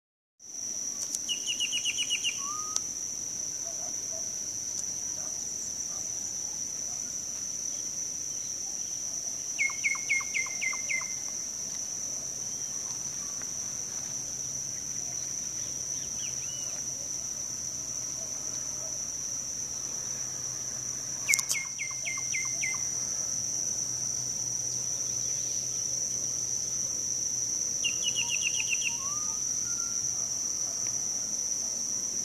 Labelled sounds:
Solitary Cacique (Cacicus solitarius)
- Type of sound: call
- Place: Ipojuca, Pernambuco, Brazil
- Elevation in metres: 10
- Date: 2015-09-25 05:30
- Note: A couple, in restinga/marsh habitat along a lake in the Porto de Galinhas village